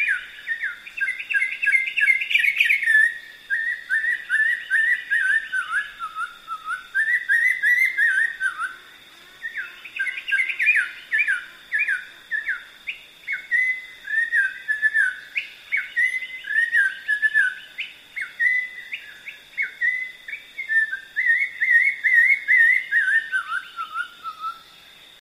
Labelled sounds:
Snowy-crowned Robin-Chat (Cossypha niveicapilla)
- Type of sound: song